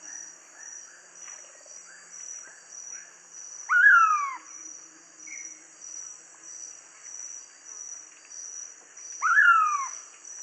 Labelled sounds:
Blue-headed Pitta (Hydrornis baudii)
- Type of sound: song